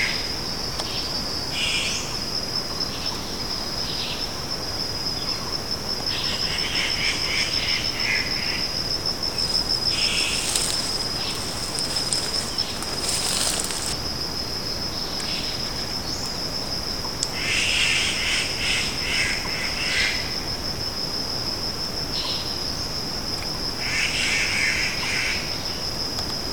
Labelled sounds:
Collared Treepie (Dendrocitta frontalis)
- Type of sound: call